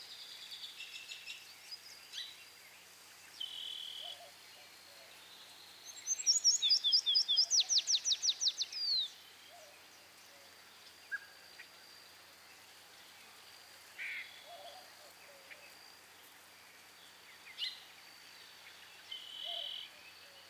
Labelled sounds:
Morelet's Seedeater (Sporophila morelleti)
- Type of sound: song